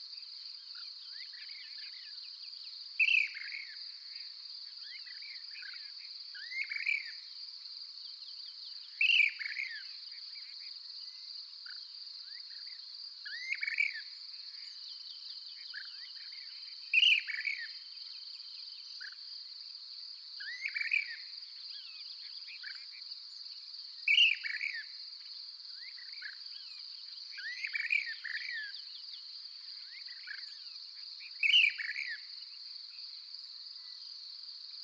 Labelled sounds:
Brown-crested Flycatcher (Myiarchus tyrannulus)
- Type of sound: dawn song